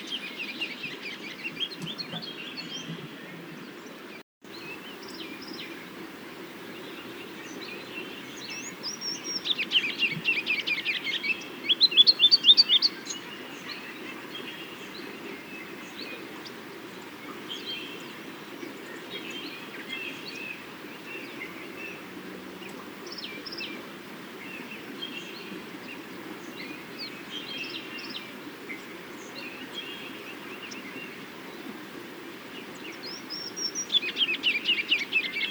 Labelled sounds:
Ruby-crowned Kinglet (Corthylio calendula)
- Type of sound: song